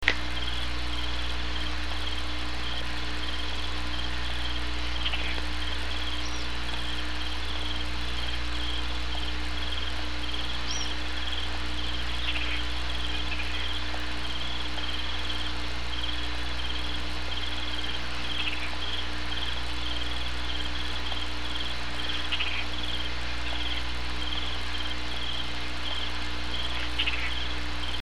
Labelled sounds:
Squirrel Cuckoo (Piaya cayana)
- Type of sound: call
- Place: Praia do Gamela, Sirinhaém, Pernambuco, Brazil
- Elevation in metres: 0
- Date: 2003-08-24 15:00